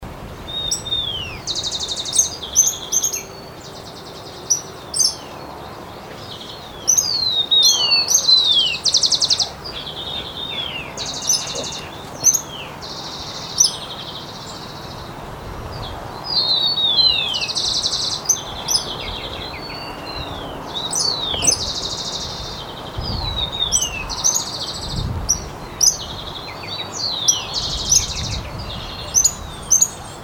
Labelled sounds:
Cattle Tyrant (Machetornis rixosa)
- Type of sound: song
- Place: Imbabura: San Miguel Bajo, Lago San Pablo, Ecuador
- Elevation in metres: 2680
- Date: 2020-02-29 11:37